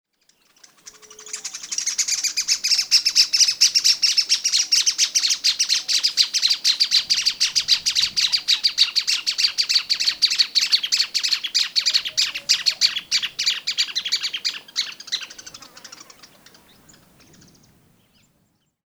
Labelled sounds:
Rufous-fronted Thornbird (Phacellodomus rufifrons)
- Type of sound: canto
- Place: Sítio Pau Preto, Potengi-CE, Ceará, Brazil
- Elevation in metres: 560
- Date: 2017-12-25 14:00
- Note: remarks:2 indivíduos visualizados; habitat:Caatinga; recorder:Sony PCM-M10; microphone:Sennheiser ME-066; volume setting:6.; weather:Ensolarado